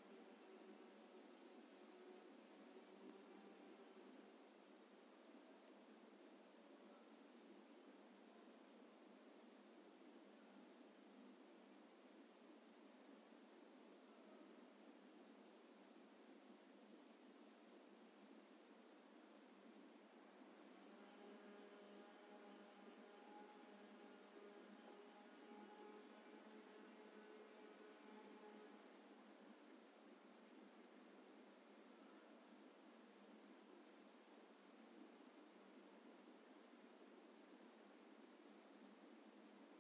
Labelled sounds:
Goldcrest (Regulus regulus)
- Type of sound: call